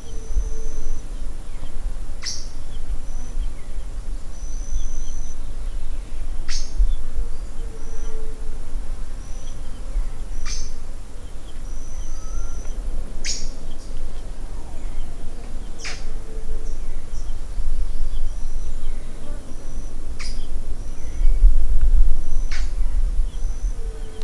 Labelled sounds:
Black-headed Saltator (Saltator atriceps)
- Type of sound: call